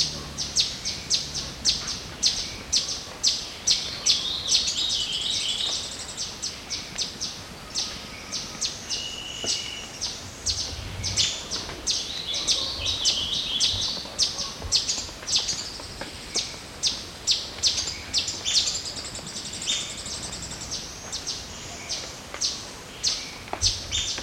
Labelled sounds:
Sparkling Violetear (Colibri coruscans)
- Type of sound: call, song
- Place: Zona Amortiguación PNN Cueva de los Guacharos, El Diviso, Acevedo, Huila, Colombia
- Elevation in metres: 1950
- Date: 2005-08-17